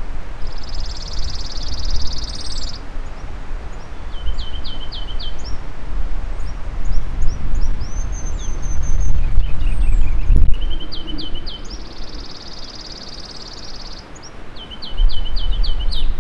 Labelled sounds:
Ruby-crowned Kinglet (Corthylio calendula)
- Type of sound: song